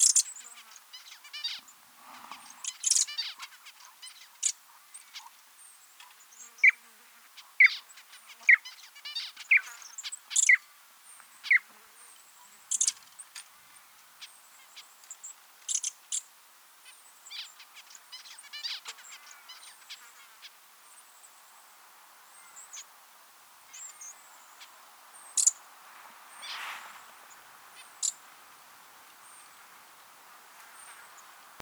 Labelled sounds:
Purple-backed Fairywren (Malurus assimilis)
- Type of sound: call